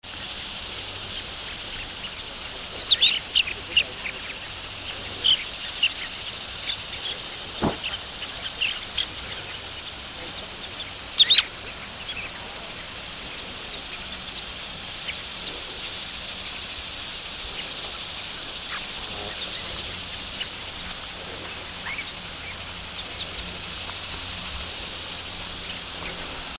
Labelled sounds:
Pectoral Sandpiper (Calidris melanotos)
- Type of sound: flight call
- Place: Rankin Bottoms, White Pine, Tennessee, United States
- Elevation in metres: 300
- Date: 2011-08-31
- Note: A group of about 10 birds flying in to join a large group of shorebirds. I think the sharp, high pitch note is from the Least Sandpiper